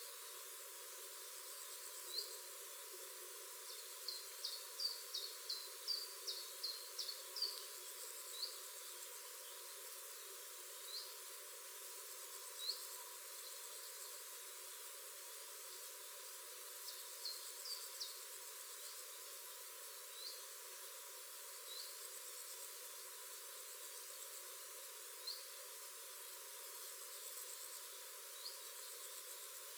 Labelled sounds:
Common Chiffchaff (Phylloscopus collybita)
- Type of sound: song